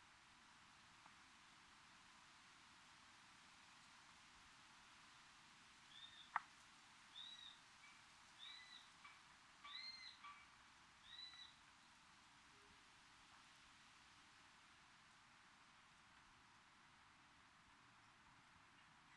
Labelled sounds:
Eurasian Sparrowhawk (Accipiter nisus)
- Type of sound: begging call